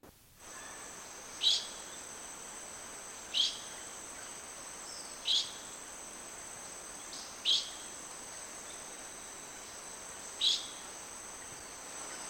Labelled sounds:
Olivaceous Flatbill (Rhynchocyclus olivaceus)
- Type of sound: call
- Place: Antioquia, Turbo, PNN Los Katíos, Colombia
- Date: 1990-12-21